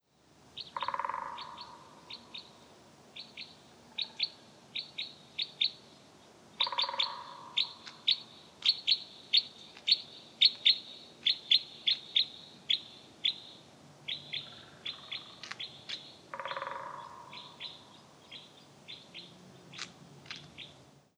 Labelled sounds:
Red Crossbill (Loxia curvirostra)
- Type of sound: flight call
- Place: Överrödå, Umeå, Västerbottens län, Sweden
- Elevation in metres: 280
- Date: 2022-01-25 14:00